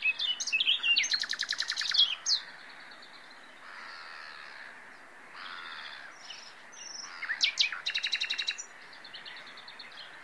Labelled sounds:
Common Nightingale (Luscinia megarhynchos)
- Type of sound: song